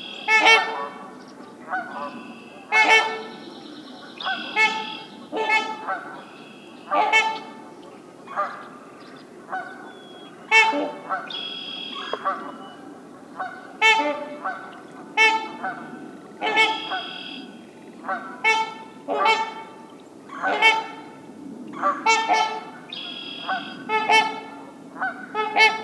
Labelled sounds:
Trumpeter Swan (Cygnus buccinator)
- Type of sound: call